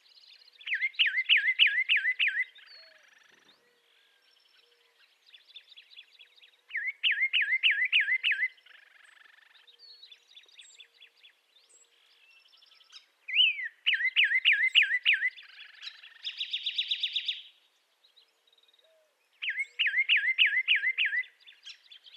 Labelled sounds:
Pyrrhuloxia (Cardinalis sinuatus)
- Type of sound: song